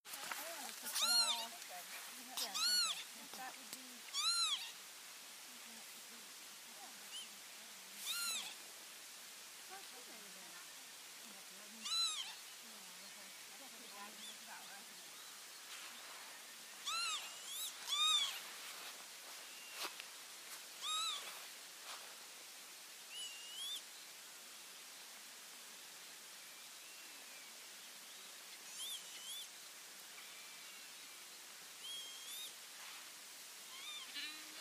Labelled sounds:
Northern Lapwing (Vanellus vanellus)
- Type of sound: call
- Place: Yorkshire Dales National Park, United Kingdom
- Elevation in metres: 460
- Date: 2014-06-13 12:00